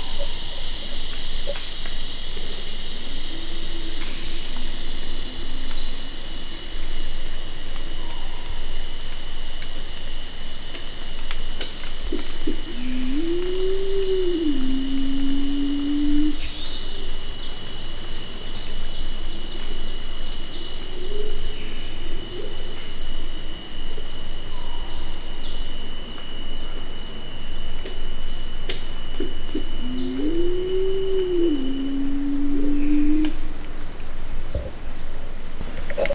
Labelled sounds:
Purple-tailed Imperial Pigeon (Ducula rufigaster)
- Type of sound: song